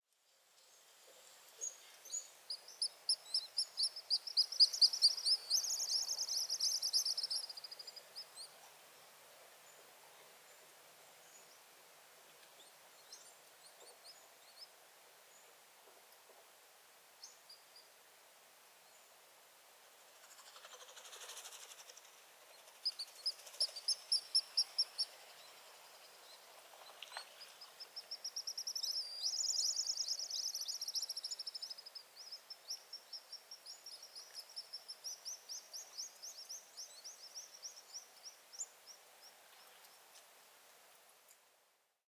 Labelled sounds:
Pigeon Guillemot (Cepphus columba)
- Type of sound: call, duet, song
- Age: adult
- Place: Budd Inlet, Thurston County, Washington, United States
- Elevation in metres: -30
- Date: 2023-07-19 08:00
- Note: Light noise reduction and high pass filter used to reduce distant traffic noise. No shortening between intervals. Habitat: rocky tidal shoreline, sheer bluff with mixed forest above. All PIGUs recorded were in the water nearshore. Behavior: Adult PIGUs at rest on the water nearshore in a loose flock at active breeding colony. Sometimes would fly and chase each other, but mostly resting and calling. Weather: sunny, calm, relatively warm